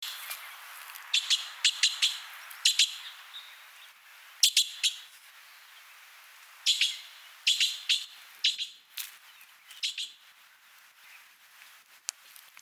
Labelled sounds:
Red-billed Blue Magpie (Urocissa erythroryncha)
- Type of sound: call
- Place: Jungle Lore Birding Lodge, Pangot, Uttarakhand, India
- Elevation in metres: 2000
- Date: 2018-01-27 15:00